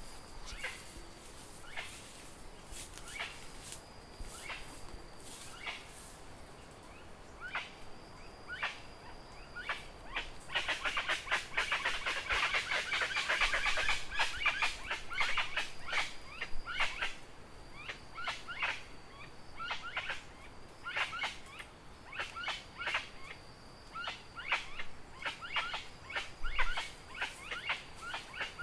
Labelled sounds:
Colombian Chachalaca (Ortalis columbiana)
- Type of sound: song